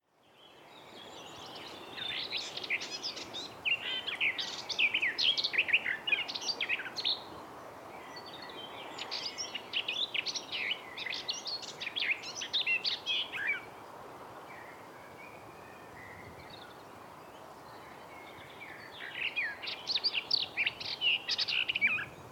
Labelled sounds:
Garden Warbler (Sylvia borin)
- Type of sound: song
- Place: Arrondissement de Châtellerault (near La Chaussée), Vienne, Nouvelle-Aquitaine, France
- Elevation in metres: 90
- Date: 2021-04-24 17:00
- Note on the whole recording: Edge of mixed forest